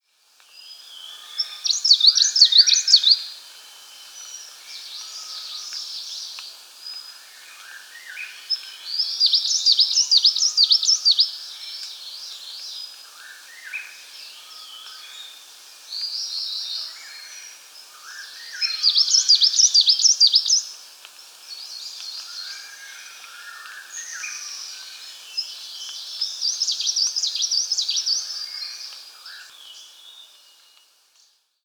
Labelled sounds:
Blyth's Leaf Warbler (Phylloscopus reguloides)
- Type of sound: song
- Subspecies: ticehursti
- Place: Doi Inthanon National Park, Summit, Thailand
- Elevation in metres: 2500
- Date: 2021-03-26 06:41